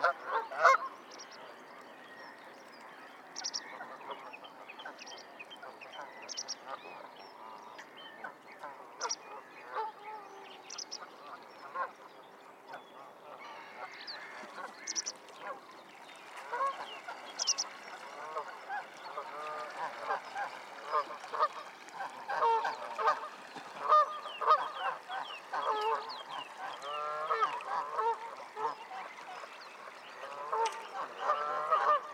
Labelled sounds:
Canada Goose (Branta canadensis)
- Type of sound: call